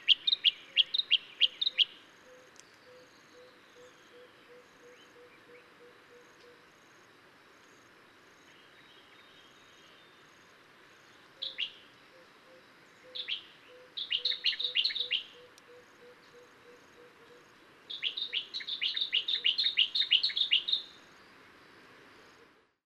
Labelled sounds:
Brown-headed Apalis (Apalis alticola)
- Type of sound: song